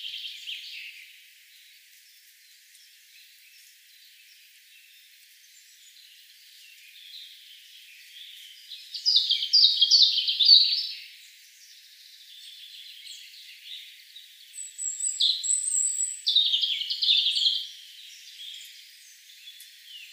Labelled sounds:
European Robin (Erithacus rubecula)
- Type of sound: song